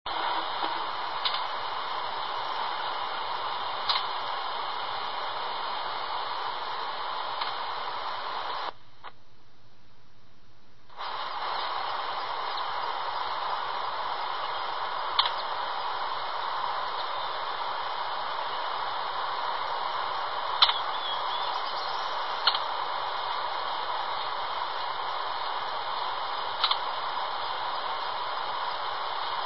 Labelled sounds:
Canebrake Groundcreeper (Clibanornis dendrocolaptoides)
- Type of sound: call
- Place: Araucarias National Park, Passos Maia, Santa Catarina, Brazil
- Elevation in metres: 846
- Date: 2006-04-03 10:50